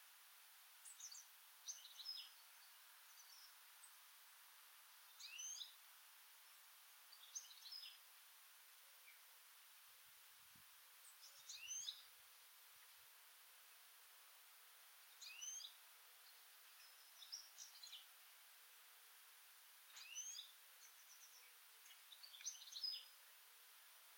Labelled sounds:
European Goldfinch (Carduelis carduelis)
- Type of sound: call